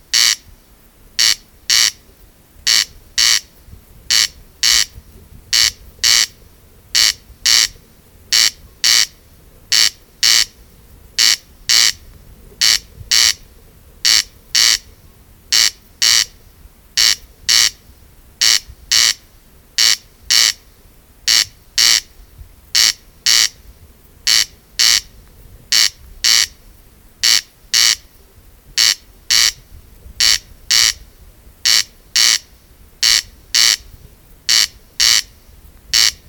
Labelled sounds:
Corn Crake (Crex crex)
- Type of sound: song